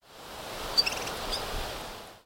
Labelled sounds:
Atlantic Canary (Serinus canaria)
- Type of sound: call
- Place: Erjos, Tenerife, Canarias, Spain
- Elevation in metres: 1000
- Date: 2010-12-14 07:00